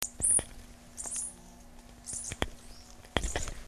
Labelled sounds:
Santa Marta Brushfinch (Atlapetes melanocephalus)
- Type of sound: call
- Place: RNA El Dorado, Sierra de Santa Marta, Magdalena, Colombia
- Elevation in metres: 1800